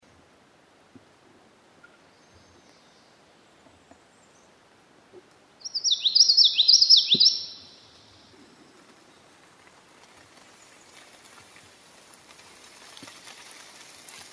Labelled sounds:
Common Yellowthroat (Geothlypis trichas)
- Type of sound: song
- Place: Harmony (near Panama), Chautauqua County, New York, United States
- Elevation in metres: 460
- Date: 2021-05-30 09:00